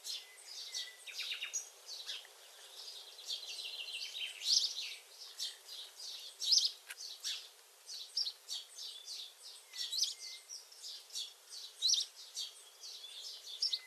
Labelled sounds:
House Sparrow (Passer domesticus)